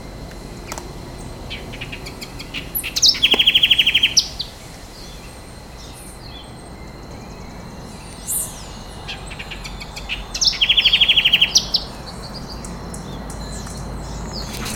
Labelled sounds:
House Wren (Troglodytes aedon)
- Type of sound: song
- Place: Casa Botanica Near San Vito, Costa Rica
- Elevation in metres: 1000
- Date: 2019-03-05 18:00